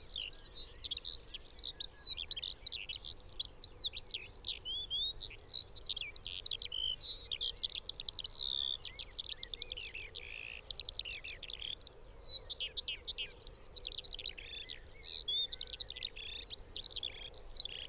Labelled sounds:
Eurasian Skylark (Alauda arvensis)
- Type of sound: song